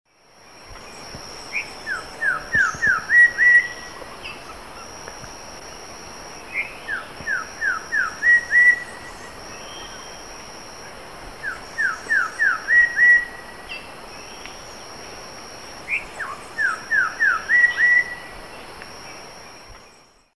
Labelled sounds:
Blue-grey Saltator (Saltator coerulescens)
- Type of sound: song
- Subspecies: azarae
- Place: Napo: Archidona, Ecuador
- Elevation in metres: 600